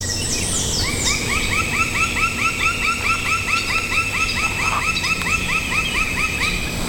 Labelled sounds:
Lineated Woodpecker (Dryocopus lineatus)
- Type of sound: song
- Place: Serra do Navio, Serra do Navio, Amapá, Brazil
- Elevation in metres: 120
- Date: 2014-12-30 17:00